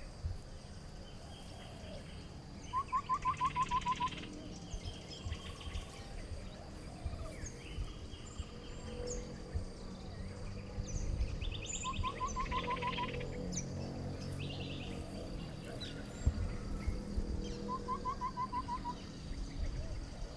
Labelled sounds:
Crescent-chested Babbler (Cyanoderma melanothorax)
- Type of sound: call